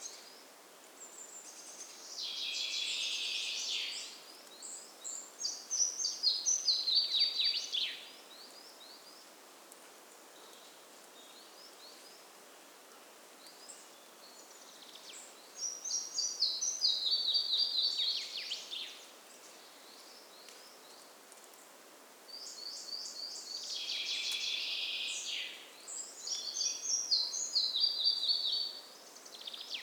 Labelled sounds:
Red-breasted Flycatcher (Ficedula parva)
- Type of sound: song